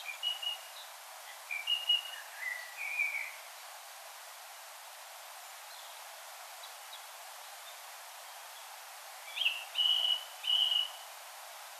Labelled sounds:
Song Thrush (Turdus philomelos)
- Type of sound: song